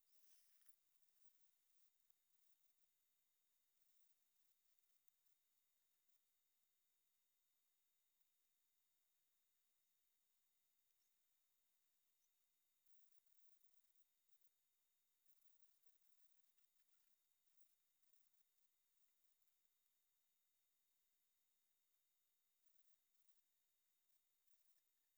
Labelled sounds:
Mercantour Alpine Bush-cricket (Anonconotus mercantouri)
- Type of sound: searching song
- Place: Arrondissement de Nice (near Belvédère), Alpes-Maritimes, Provence-Alpes-Côte d'Azur, France
- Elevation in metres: 2200
- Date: 2022-08-26 10:00